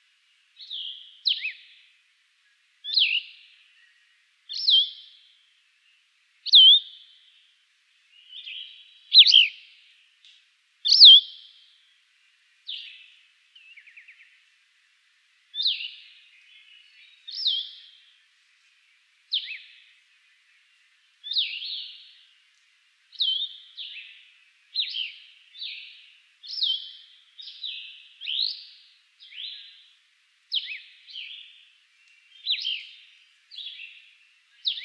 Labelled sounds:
Cassin's Vireo (Vireo cassinii)
- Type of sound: song